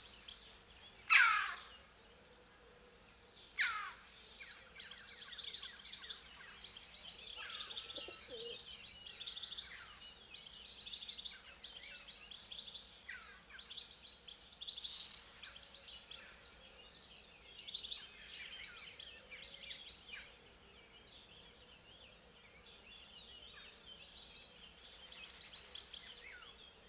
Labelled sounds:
Common Swift (Apus apus)
- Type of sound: flight call